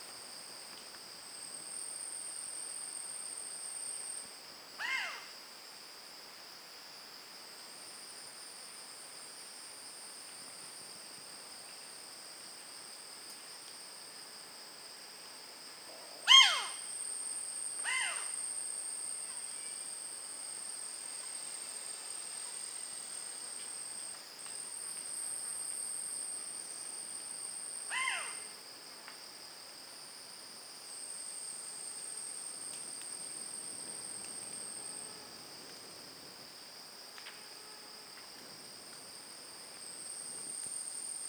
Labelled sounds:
Guianan Cock-of-the-rock (Rupicola rupicola)